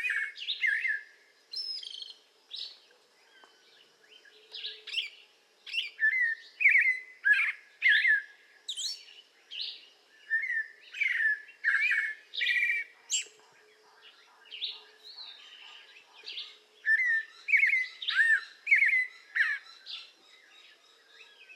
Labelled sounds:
Rufous-backed Thrush (Turdus rufopalliatus)
- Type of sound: song